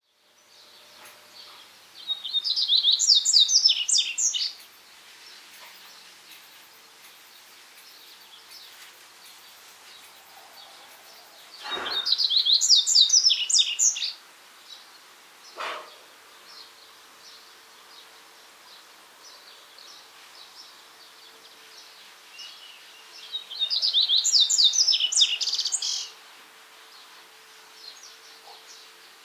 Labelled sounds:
Double-collared Seedeater (Sporophila caerulescens)
- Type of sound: song
- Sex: male
- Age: adult
- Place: Brotas, Brotas, São Paulo, Brazil
- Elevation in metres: 650
- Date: 2020-12-26 07:30